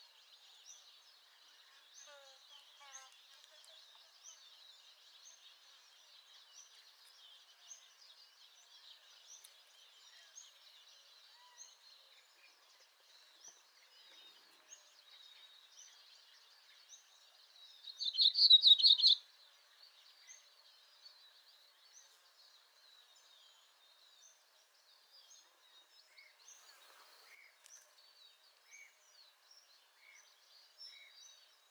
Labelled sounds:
Black-throated Grey Warbler (Setophaga nigrescens)
- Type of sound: song